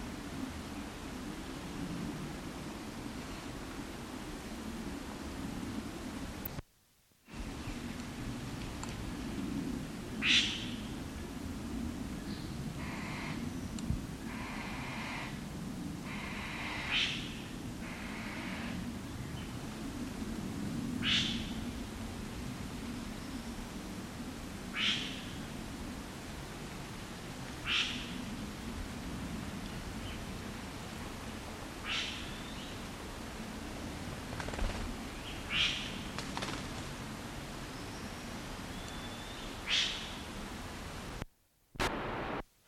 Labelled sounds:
Black-collared Jay (Cyanolyca armillata)